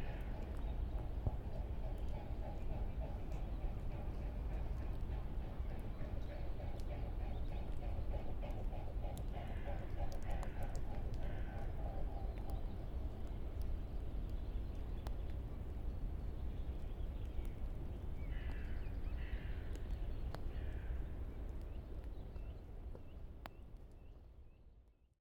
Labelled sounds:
Mute Swan (Cygnus olor)
- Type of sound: Wingbeats